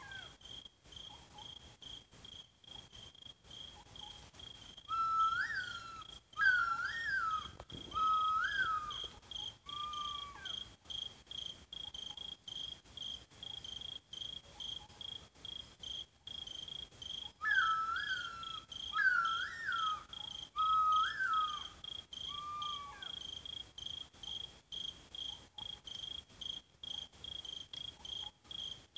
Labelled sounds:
Sri Lanka Bay Owl (Phodilus assimilis)
- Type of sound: call